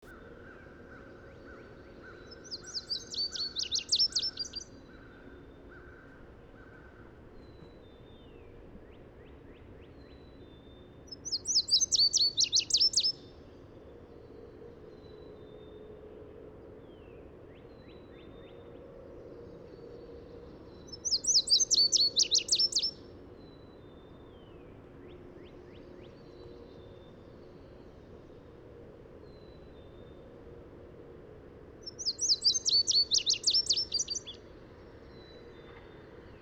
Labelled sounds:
Indigo Bunting (Passerina cyanea)
- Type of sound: song
- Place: Milwaukee, Wisconsin, United States
- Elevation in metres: 202
- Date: 2009-06-02